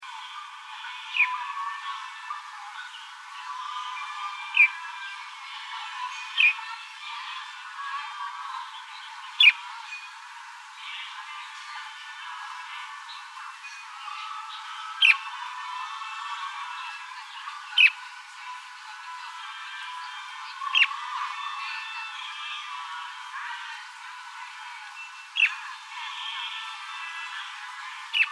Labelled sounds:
Red-whiskered Bulbul (Pycnonotus jocosus)
- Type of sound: call
- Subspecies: jocosus
- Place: Xiaogang Park, Guangzhou Shi, Guangdong Sheng, China
- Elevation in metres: 20
- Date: 2014-08-14 08:00